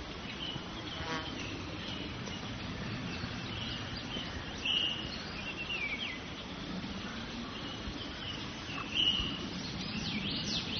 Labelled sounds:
Northern Waterthrush (Parkesia noveboracensis)
- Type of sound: song